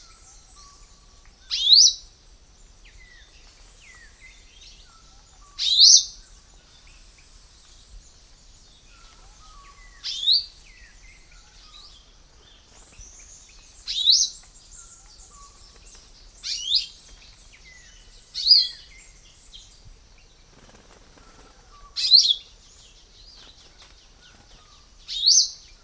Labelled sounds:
Principe Seedeater (Crithagra rufobrunnea)
- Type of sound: call